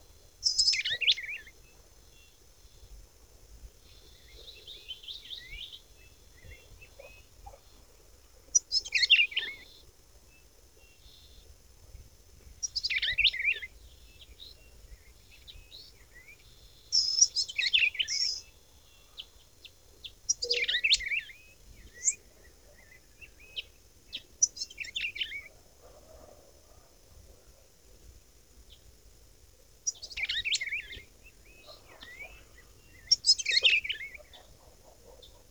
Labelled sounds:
Buff-throated Saltator (Saltator maximus)
- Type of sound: song
- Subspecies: maximus
- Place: Ilha do Pontal, Piratininga, Niterói, Brazil
- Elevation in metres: 0
- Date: 2020-10-29 07:00